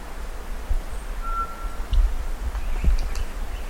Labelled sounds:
Solitary Tinamou (Tinamus solitarius)
- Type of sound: call
- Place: Trilha dos Tropeiros, Siderópolis, Santa Catarina, Brazil
- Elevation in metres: 300
- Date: 2015-08-30 15:00
- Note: Submontane forest